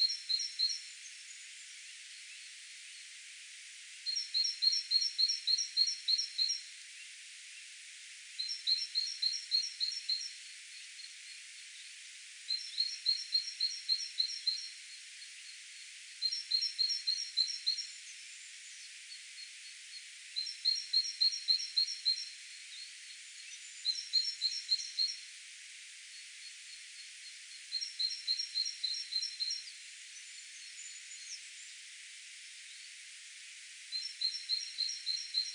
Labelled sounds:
Great Tit (Parus major)
- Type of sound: call